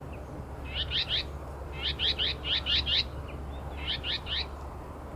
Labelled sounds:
Common Whitethroat (Curruca communis)
- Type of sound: call
- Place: Berlin, Berlin, Germany
- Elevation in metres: 70
- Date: 2008-04-30 00:00